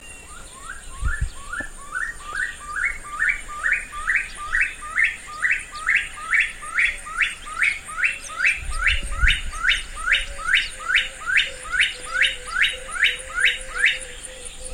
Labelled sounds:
Stone Partridge (Ptilopachus petrosus)
- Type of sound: song
- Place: West Gonja, Northern Region, Ghana
- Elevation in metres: 140
- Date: 2016-11-18 09:00